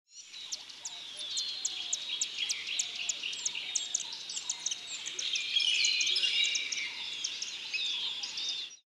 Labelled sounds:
Small Minivet (Pericrocotus cinnamomeus)
- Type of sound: call
- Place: Surrey Birds Sanctuary, Sri Lanka
- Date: 2016-03-25 7:30